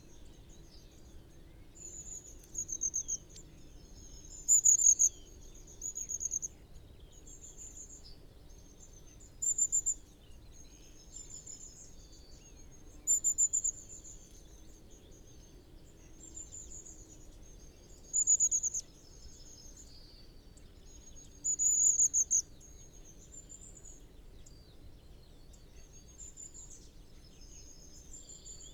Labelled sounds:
Long-tailed Tit (Aegithalos caudatus)
- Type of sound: begging call, call, flight call
- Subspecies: rosaceus
- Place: Ryedale District, (near Weaverthorpe), North Yorkshire, England, United Kingdom
- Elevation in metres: 100
- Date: 2021-05-25 06:56